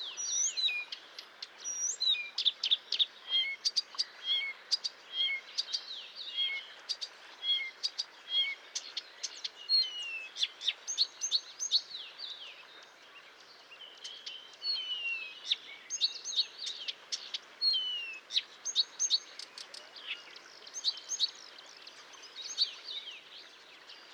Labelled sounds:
Blyth's Reed Warbler (Acrocephalus dumetorum)
- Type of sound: song